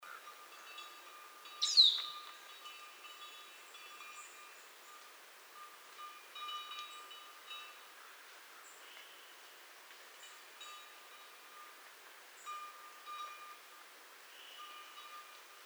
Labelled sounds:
Hooded Grosbeak (Hesperiphona abeillei)
- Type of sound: call
- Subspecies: pallida
- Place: Mesa de Arturo area, above Urique, Chihuahua, Mexico
- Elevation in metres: 2100
- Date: 2013-08-13 08:55
- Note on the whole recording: 1st recording of this individual, the second being XC337487